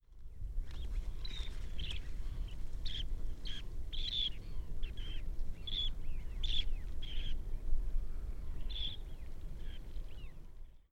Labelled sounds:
Dunlin (Calidris alpina)
- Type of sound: flight call
- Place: Sylt, Schleswig-Holstein, Germany
- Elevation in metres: 0
- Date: 2016-10-23 12:30